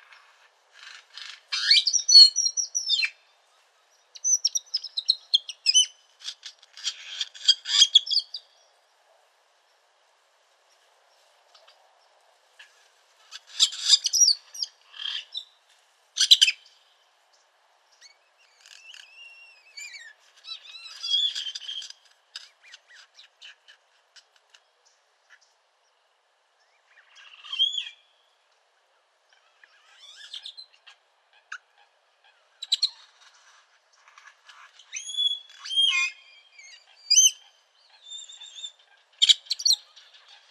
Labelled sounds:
Great-tailed Grackle (Quiscalus mexicanus)